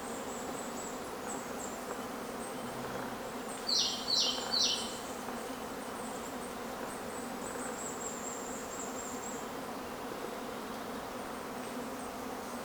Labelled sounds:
Eastern Crowned Warbler (Phylloscopus coronatus)
- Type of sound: song